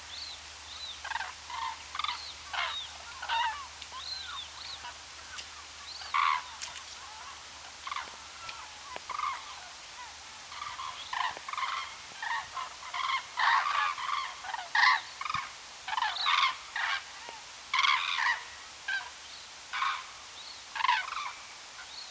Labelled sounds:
Common Crane (Grus grus)
- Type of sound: call, flight call
- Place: Mala Mlaka, City of Zagreb, Croatia
- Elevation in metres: 110
- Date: 2022-11-13 11:40
- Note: XC761065